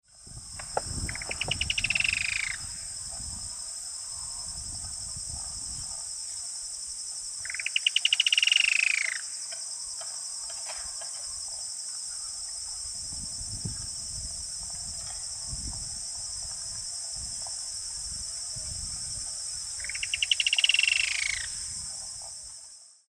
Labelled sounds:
Curve-billed Reedhaunter (Limnornis curvirostris)
- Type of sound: song
- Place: Lagoa de Sombrio, Balneário Gaivota, State of Santa Catarina, Brazil
- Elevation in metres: 0
- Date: 2015-05-06 17:00